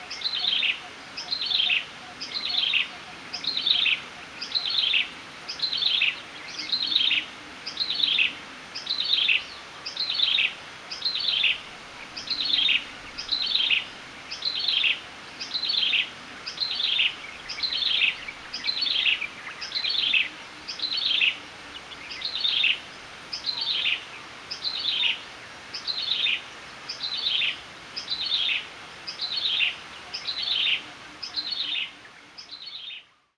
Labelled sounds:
Yellow-bellied Prinia (Prinia flaviventris)
- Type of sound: song